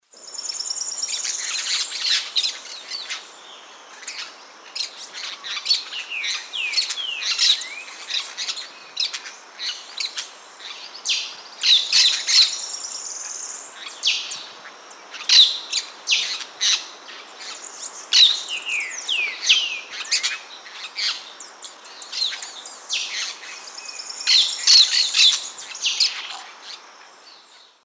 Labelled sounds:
Plain Parakeet (Brotogeris tirica)
- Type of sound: call
- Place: Ubatuba, SP. Corcovado, Brazil
- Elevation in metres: 40
- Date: 1994-10-09 08:05